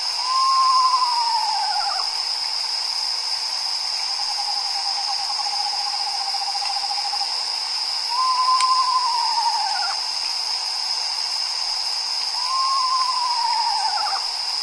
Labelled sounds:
Eastern Screech Owl (Megascops asio)
- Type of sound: song